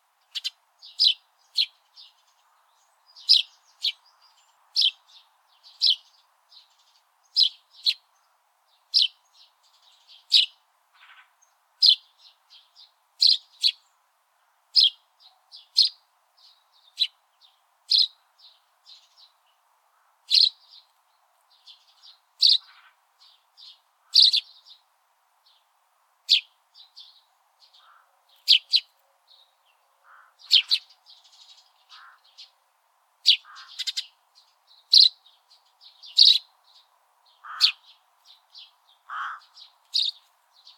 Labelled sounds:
Eurasian Tree Sparrow (Passer montanus)